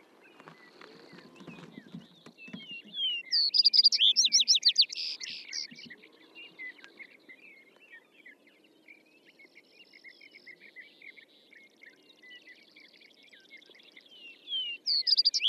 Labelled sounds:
Vesper Sparrow (Pooecetes gramineus)
- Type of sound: song